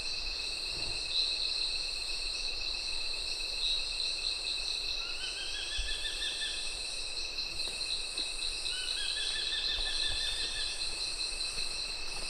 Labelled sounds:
Bat Falcon (Falco rufigularis)
- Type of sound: call